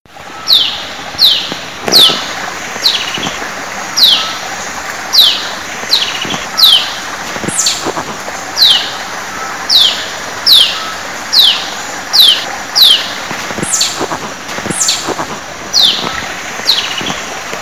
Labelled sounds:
White-throated Shrike-Tanager (Lanio leucothorax)
- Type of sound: call, flight call, song
- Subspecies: leucothorax
- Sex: male
- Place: San Carlos, Provincia de Alajuela, Costa Rica
- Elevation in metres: 550
- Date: 2017-12-02 09:30